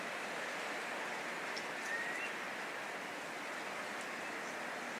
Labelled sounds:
Eurasian Curlew (Numenius arquata)
- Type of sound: nocturnal flight call
- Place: Résidence Bichat (near Châlons-en-Champagne), Marne, Grand Est, France
- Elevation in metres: 90
- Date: 2023-03-30 05:30